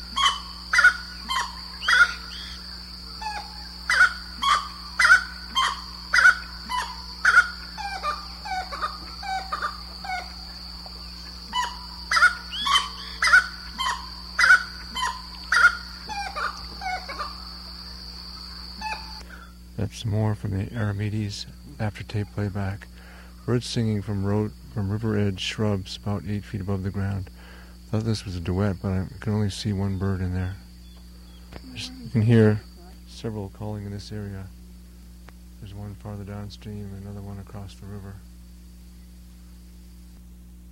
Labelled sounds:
Grey-cowled Wood Rail (Aramides cajaneus)
- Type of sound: song